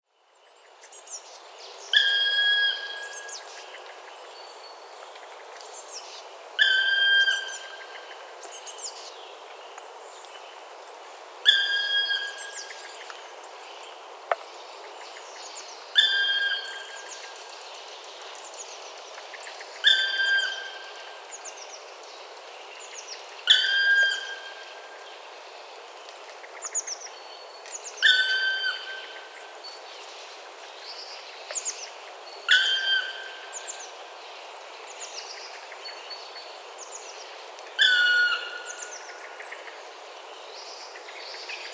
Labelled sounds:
Black Woodpecker (Dryocopus martius)
- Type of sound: call
- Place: Naturpark Stromberg-Heuchelberg, Baden-Württemberg, Germany
- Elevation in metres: 420
- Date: 2015-02-14
- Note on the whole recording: Last calls before entering night roost, an old Black Woodpecker hole in a beech tree. 5 minutes before sunset. Not exact location due to conservation